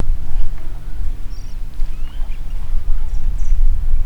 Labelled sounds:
Lesser Crested Tern (Thalasseus bengalensis)
- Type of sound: call
- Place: Antsiranana Urban, Antsiranana Province, Madagascar
- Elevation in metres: 0
- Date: 2021-02-25 11:40